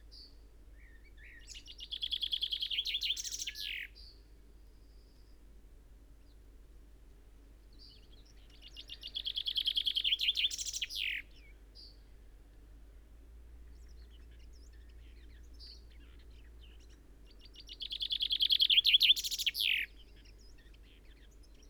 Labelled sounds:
Common Chaffinch (Fringilla coelebs)
- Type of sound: song
- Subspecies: coelebs
- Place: Ryedale District (near Helperthorpe), North Yorkshire, England, United Kingdom
- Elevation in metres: 80
- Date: 2022-06-07 06:38